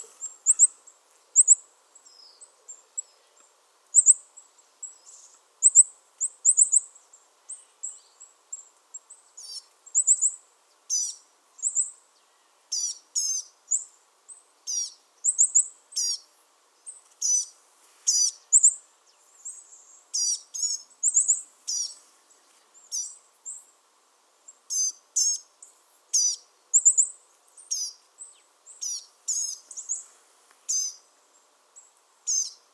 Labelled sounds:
Coal Tit (Periparus ater)